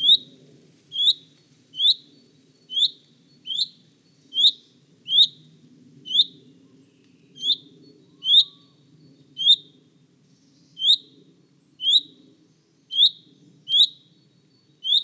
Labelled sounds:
Common Chaffinch (Fringilla coelebs)